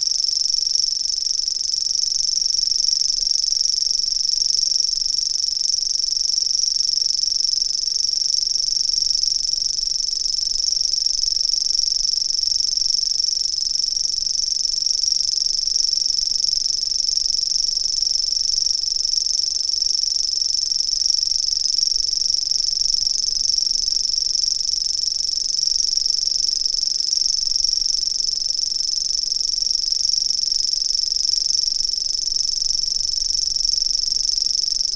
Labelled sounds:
Common Grasshopper Warbler (Locustella naevia)
- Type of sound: song